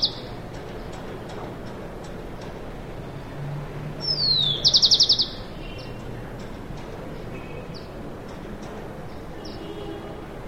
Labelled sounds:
Rufous-collared Sparrow (Zonotrichia capensis)
- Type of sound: song